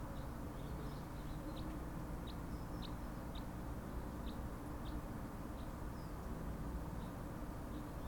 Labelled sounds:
Red Crossbill (Loxia curvirostra)
- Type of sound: flight call
- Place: Great Britain (near Shirley), West Midlands, England, United Kingdom
- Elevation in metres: 130
- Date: 2019-10-02 07:30
- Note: Bird Sound Recorded during a vizmig session in a suburban location